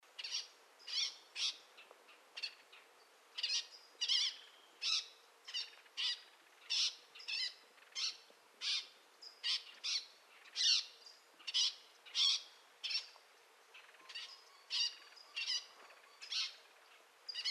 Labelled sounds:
Hooded Oriole (Icterus cucullatus)
- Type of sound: call
- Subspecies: trochiloides
- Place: Rio El Aguajo, near San Antonio de la Sierra, Baja Sur, Mexico
- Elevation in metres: 700
- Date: 2019-02-21 11:43
- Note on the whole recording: odd-to-me scolding calls from an adult male, the same bird as in the 11:41 a.m. recording, foraging in palm flowers and mostly looking around